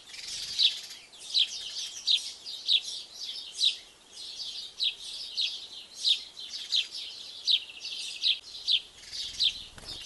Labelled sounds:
House Sparrow (Passer domesticus)